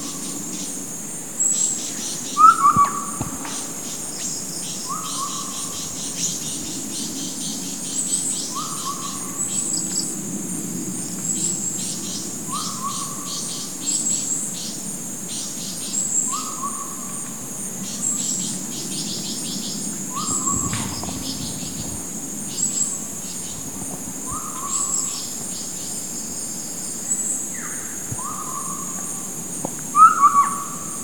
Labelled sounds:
Sunda Scimitar Babbler (Pomatorhinus bornensis)
- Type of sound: song